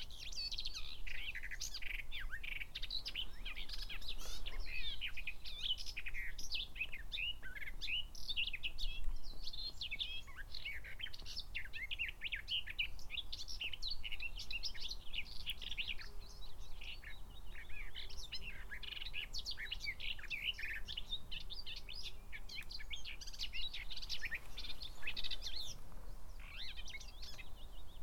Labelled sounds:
Garden Warbler (Sylvia borin)
- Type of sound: song